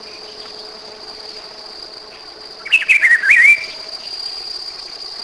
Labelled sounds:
Rufous-browed Peppershrike (Cyclarhis gujanensis)
- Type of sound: song
- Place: Altamira Edo Barinas, Venezuela
- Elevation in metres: 900